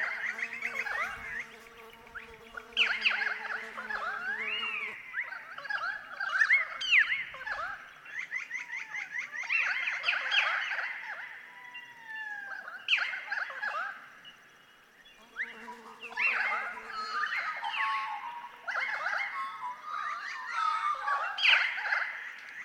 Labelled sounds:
Pied Currawong (Strepera graculina)